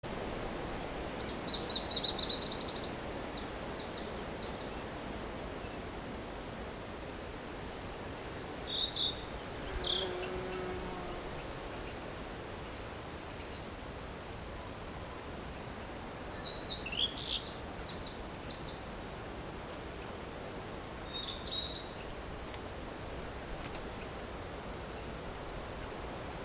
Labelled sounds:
Blue-and-white Flycatcher (Cyanoptila cyanomelana)
- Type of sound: song
- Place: Khasanskiy rayon, Primorskiy kray, Russian Federation
- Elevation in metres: 130
- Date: 2016-05-18 10:00